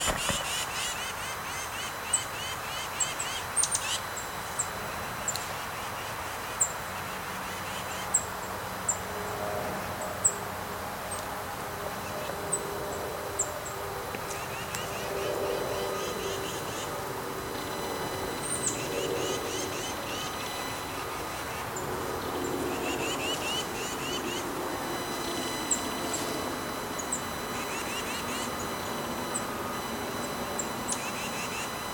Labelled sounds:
Tufted Titmouse (Baeolophus bicolor)
- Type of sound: alarm call
- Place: Ernest Oros Nature Preserve, Avenel, New Jersey, United States
- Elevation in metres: 0
- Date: 2020-11-05 07:00
- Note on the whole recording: Freshwater Marsh